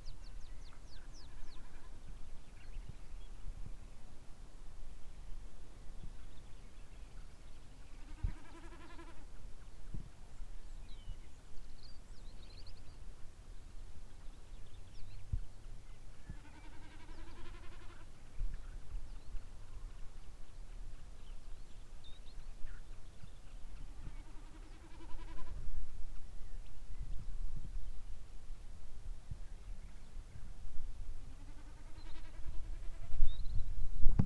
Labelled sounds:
Common Snipe (Gallinago gallinago)
- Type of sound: song